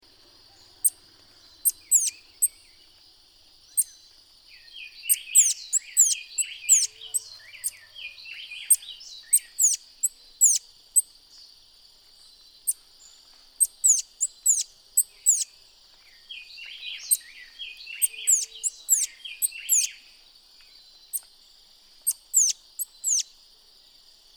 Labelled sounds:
Buff-bellied Tanager (Thlypopsis inornata)
- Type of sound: dawn song
- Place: El Chorro, Zamora-Chinchipe, Ecuador
- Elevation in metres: 950
- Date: 2012-04-12 06:35
- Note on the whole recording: natural vocalization; dawn song from a bird sitting near the top of a tall roadside bush